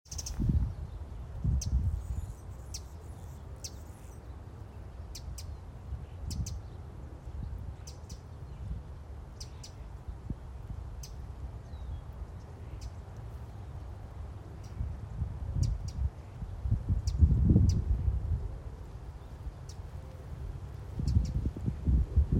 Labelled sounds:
Pacific Wren (Troglodytes pacificus)
- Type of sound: call
- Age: adult
- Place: La Mirada Community Regional Park (near La Mirada), Los Angeles County, California, United States
- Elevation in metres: 50
- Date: 2023-02-24 07:00
- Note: Wren was initially identified as Pacific Wren/Winter Wren. After analysis of sonograms, it was found to be closer in sound to Pacific Wren